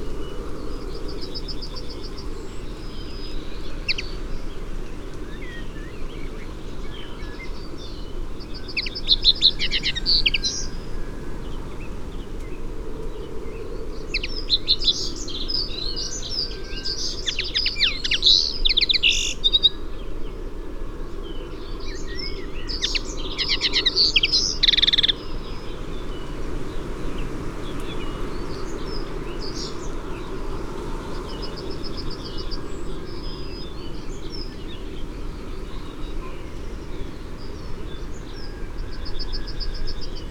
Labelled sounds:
Common Linnet (Linaria cannabina)
- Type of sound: song